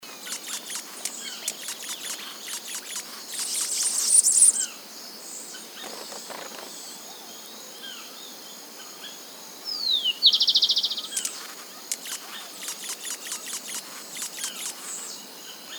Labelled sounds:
Blue-tailed Emerald (Chlorostilbon mellisugus)
- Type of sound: call
- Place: Villa Rica area, Pasco, Peru
- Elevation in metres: 1510
- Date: 2008-05-05 10:05
- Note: A perched male. Ssp. uncertain